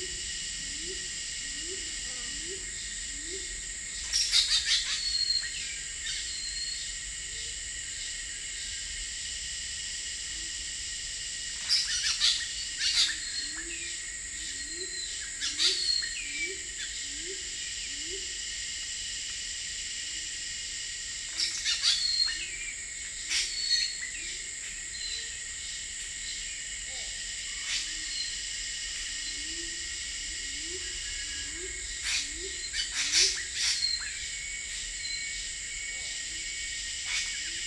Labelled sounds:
Tooth-billed Bowerbird (Scenopoeetes dentirostris)